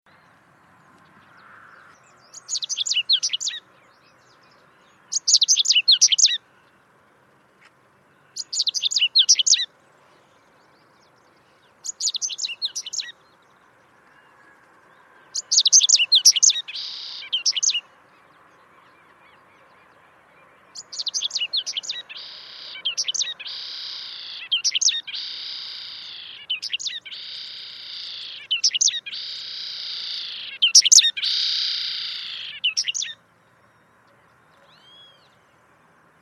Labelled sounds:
Correndera Pipit (Anthus correndera)
- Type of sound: song
- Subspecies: correndera
- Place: Rio Grande, RS, Brazil
- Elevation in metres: 10
- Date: 2004-08-30 07:40
- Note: Marshland between Rio Grande and Cassino